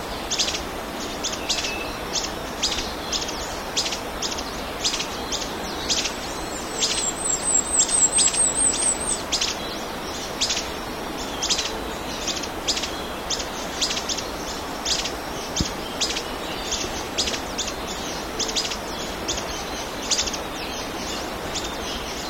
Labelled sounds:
White-throated Tyrannulet (Mecocerculus leucophrys)
- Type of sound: dawnsong